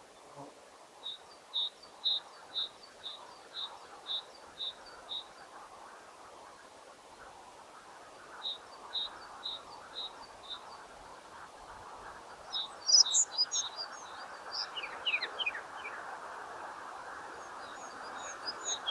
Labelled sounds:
Semicollared Flycatcher (Ficedula semitorquata)